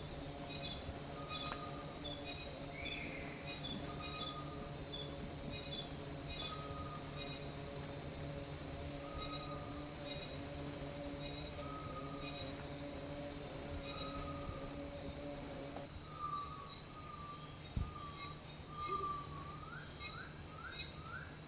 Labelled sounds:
Tawny-faced Quail (Rhynchortyx cinctus)
- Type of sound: song